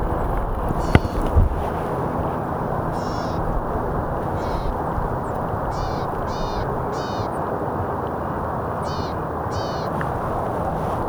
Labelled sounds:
House Wren (Troglodytes aedon)
- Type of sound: call
- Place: Griffith Park (near Los Angeles), Los Angeles County, California, United States
- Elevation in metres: 300
- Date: 2022-11-05 08:00